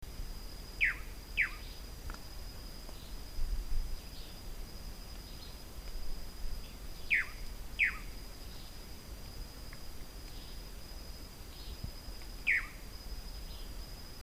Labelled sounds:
Blue Manakin (Chiroxiphia caudata)
- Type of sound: call
- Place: RPPN Prima Luna, Nova Trento, Santa Catarina, Brazil
- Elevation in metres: 350
- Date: 2009-12-21